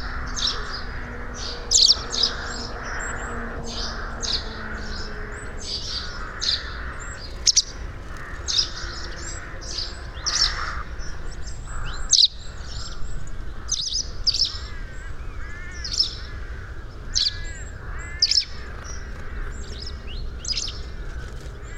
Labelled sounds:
White Wagtail (Motacilla alba)
- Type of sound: call